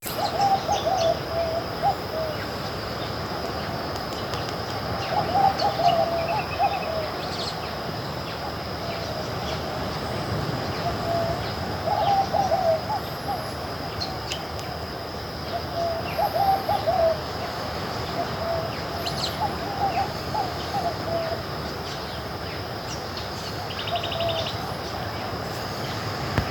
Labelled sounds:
Bar-shouldered Dove (Geopelia humeralis)
- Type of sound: song
- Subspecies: inexpectata
- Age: adult
- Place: Charles Darwin University, Darwin Municipality, Northern Territory, Australia
- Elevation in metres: 10
- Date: 2021-04-17 07:03